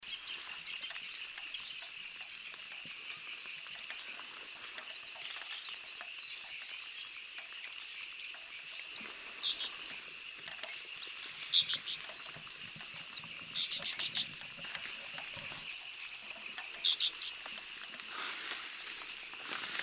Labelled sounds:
Böhm's Flycatcher (Muscicapa boehmi)
- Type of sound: begging call, call
- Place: Mutinondo Wilderness, Northern Province, Zambia
- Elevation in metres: 1500
- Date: 2021-12-20